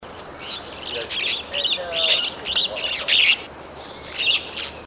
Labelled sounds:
White-crowned Parrot (Pionus senilis)
- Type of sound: call, flight call
- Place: La Tirimbina Lodge, Costa Rica
- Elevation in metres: 160
- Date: 2014-01-11 07:00